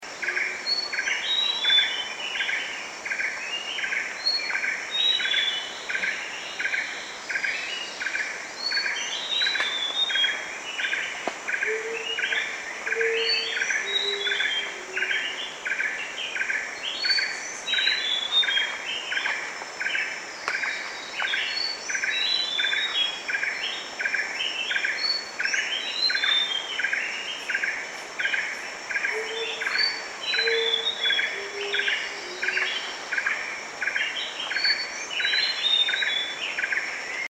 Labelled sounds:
Grey-chested Jungle Flycatcher (Cyornis umbratilis)
- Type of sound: song
- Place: Sabah: "Borneo Rainforest Lodge", 64 km W Lahad Datu, Borneo, Malaysia
- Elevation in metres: 290
- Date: 1996-07-31
- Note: Ref.: Borneo2: 27:16-27:53